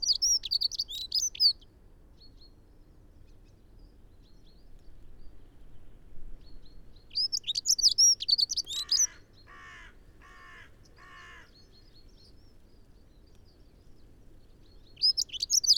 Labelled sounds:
Dunnock (Prunella modularis)
- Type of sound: song
- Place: Ryedale District (near Helperthorpe), North Yorkshire, England, United Kingdom
- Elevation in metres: 80
- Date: 2018-03-03 05:35